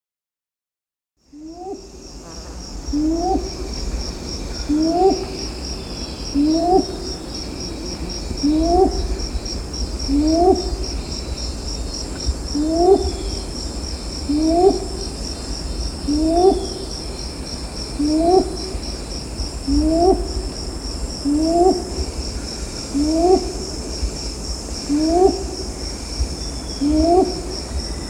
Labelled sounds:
Red-billed Ground Cuckoo (Neomorphus pucheranii)
- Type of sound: song
- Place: Sabalillo, Loreto, Peru
- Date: 2006-08-30 11:00